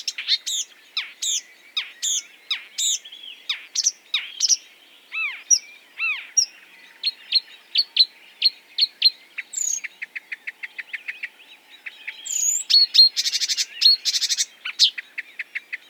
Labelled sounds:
Marsh Warbler (Acrocephalus palustris)
- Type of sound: song